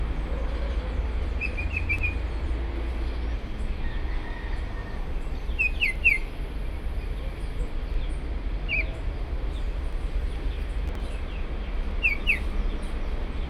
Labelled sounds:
Baltimore Oriole (Icterus galbula)
- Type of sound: call
- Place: Las Lomas, Panama
- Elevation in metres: 60
- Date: 2014-04-29 17:30
- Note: Group of approximately 20 individuals observed during April in a tree of American mammea